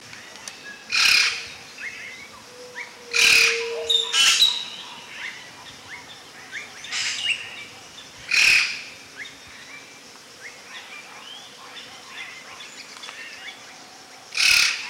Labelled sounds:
Black-throated Magpie-Jay (Calocitta colliei)
- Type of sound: call
- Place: La Bajada, Nayarit, Mexico
- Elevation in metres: 50
- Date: 2002-04-01 08:00
- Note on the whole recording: ID certainty 100%. (Archiv. tape 145 side A track 27 seq. A)